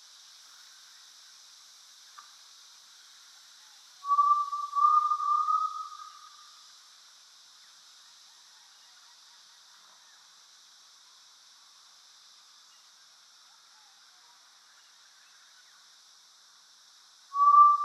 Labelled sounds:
Undulated Tinamou (Crypturellus undulatus)
- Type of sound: song